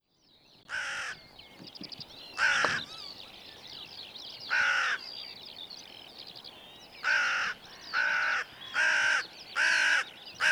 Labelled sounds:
Hooded Crow (Corvus cornix)
- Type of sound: alarm call
- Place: Coastal meadows near Põgari-Sassi, Estonia
- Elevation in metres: 0
- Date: 2021-06-04 08:30
- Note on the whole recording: Alarming adult at a nest site. HPF